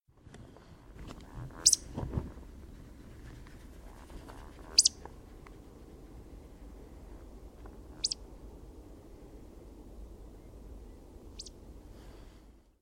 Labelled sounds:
Eurasian Woodcock (Scolopax rusticola)
- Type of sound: flight call
- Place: Hustomten, Jönköping, Jönköpings län, Sweden
- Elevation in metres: 280
- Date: 2014-03-11 21:00